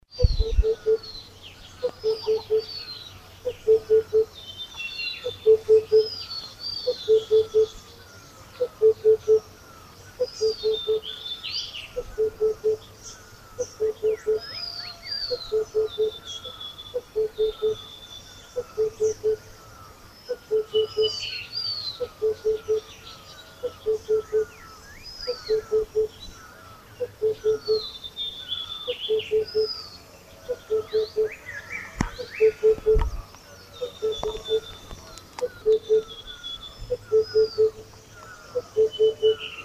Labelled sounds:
Himalayan Cuckoo (Cuculus saturatus)
- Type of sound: call, song
- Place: Yuksom, West Sikkim, Sikkim, India
- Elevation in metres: 1600
- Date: 2016-05-10 05:57